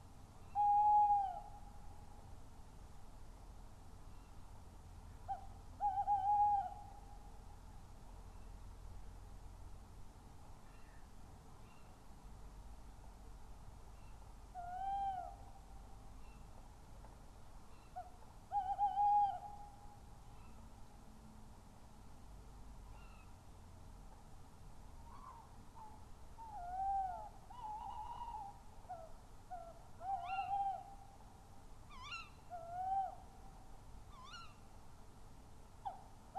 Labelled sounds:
Tawny Owl (Strix aluco)